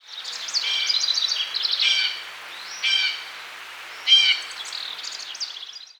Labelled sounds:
Blue Jay (Cyanocitta cristata)
- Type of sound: call
- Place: Sylvan Dale Guest Ranch, Larimer County, Colorado, United States
- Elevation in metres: 1600
- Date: 2016-07-08 08:36
- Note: Blue Jay flew into nearby Cottonwood Tree calling as it landed. 4 calls